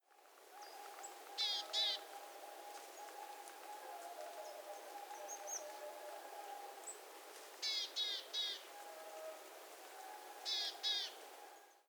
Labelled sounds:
Willow Tit (Poecile montanus)
- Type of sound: call
- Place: Gmina Żmigród, Powiat trzebnicki, Województwo dolnośląskie, Poland
- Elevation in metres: 90
- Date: 2019-12-29 12:20
- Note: Bushes at the edge of fish ponds. High pass filter 350 Hz 48 dB, ZOOM H1n